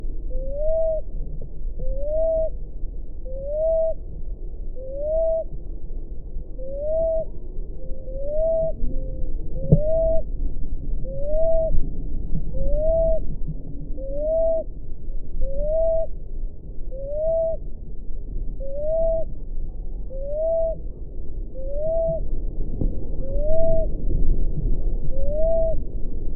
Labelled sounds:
Common Ground Dove (Columbina passerina)
- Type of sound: song
- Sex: male
- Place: General Bravo, Nuevo León, Mexico
- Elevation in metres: 260
- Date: 2017-07-21 08:00